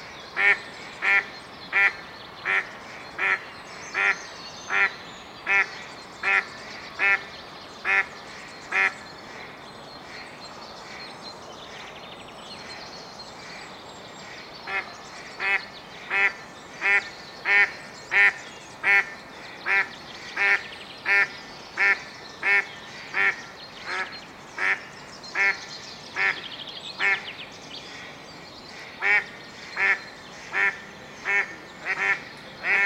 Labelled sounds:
Mallard (Anas platyrhynchos)
- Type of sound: call